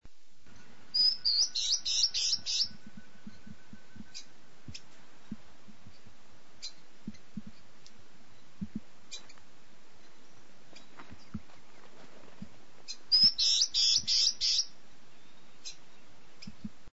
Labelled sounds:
Rufous-tailed Antbird (Drymophila genei)
- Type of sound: song
- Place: Caparao NP at campsite, Brazil